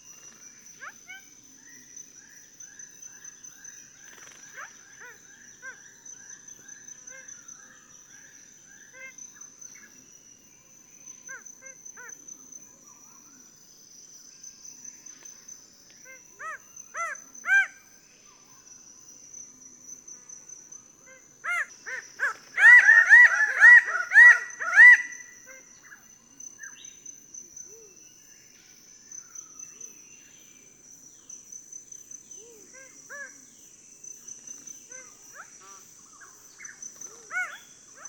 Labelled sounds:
Red Bird-of-paradise (Paradisaea rubra)
- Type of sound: song